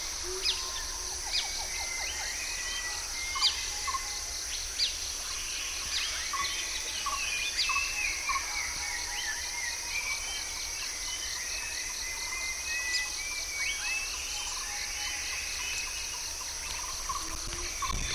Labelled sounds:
Grey-rumped Treeswift (Hemiprocne longipennis)
- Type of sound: call
- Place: Taman Negara, Sungai Relau, Merapoh, Pahang, Malaysia
- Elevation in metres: 180
- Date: 2014-06-27 08:30